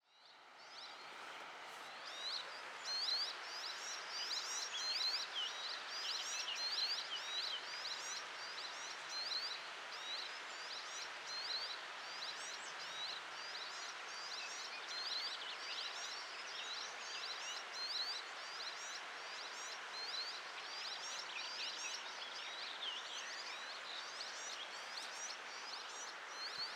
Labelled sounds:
Rock Sparrow (Petronia petronia)
- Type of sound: call, flight call
- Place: Hoya de Huesca/Plana de Uesca (near Murillo de Gállego), Zaragoza, Aragón, Spain
- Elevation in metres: 460
- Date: 2022-07-11 08:00